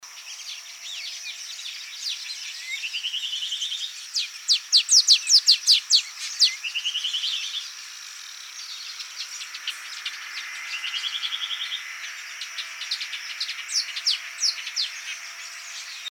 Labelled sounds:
Golden-backed Weaver (Ploceus jacksoni)
- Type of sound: call
- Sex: male
- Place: Hippo Point, Kisumu, Kisumu County, Kenya
- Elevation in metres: 1100
- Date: 2018-11-25 08:49